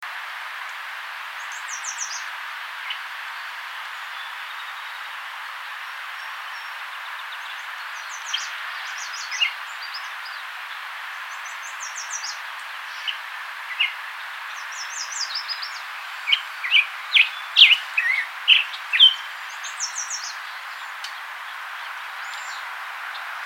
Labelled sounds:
Black-headed Grosbeak (Pheucticus melanocephalus)
- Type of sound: song
- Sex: male
- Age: adult
- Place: Vanport Wetlands, North Porthland, Multnomah County, Oregon, United States
- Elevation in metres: 0
- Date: 2019-06-02 11:48